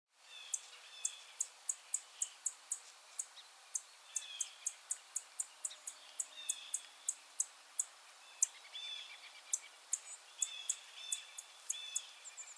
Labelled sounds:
Field Sparrow (Spizella pusilla)
- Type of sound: call
- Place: Lower Moreland (near Huntingdon Valley), Montgomery, Pennsylvania, United States
- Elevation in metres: 40
- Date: 2015-11-07 07:00
- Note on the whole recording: this rapid chipping is common at dawn in the fall